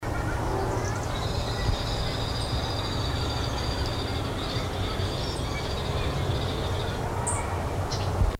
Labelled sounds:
Bogota Rail (Rallus semiplumbeus)
- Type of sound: song
- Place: Humedal de La Conejera (Bogota), Cundinamarca, Colombia
- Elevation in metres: 2600
- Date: 1999-08-20